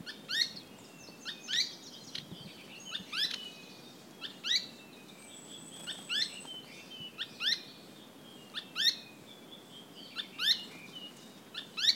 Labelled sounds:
Azara's Spinetail (Synallaxis azarae)
- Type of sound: song